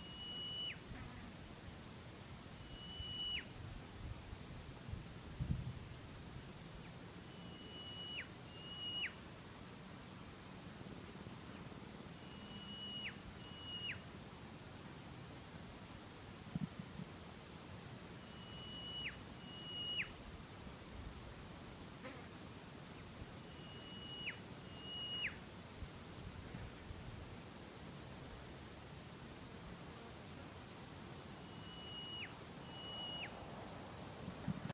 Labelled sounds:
Gilbert's Whistler (Pachycephala inornata)
- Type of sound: song